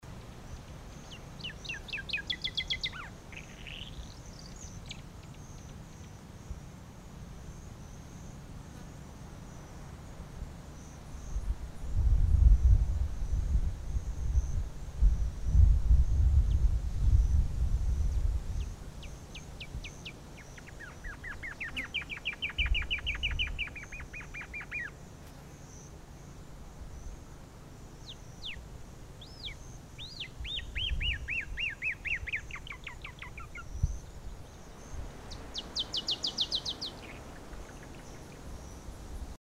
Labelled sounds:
White-browed Sparrow-Weaver (Plocepasser mahali)
- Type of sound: song
- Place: Mangueiras, Angola
- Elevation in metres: 500
- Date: 2020-02-29 17:30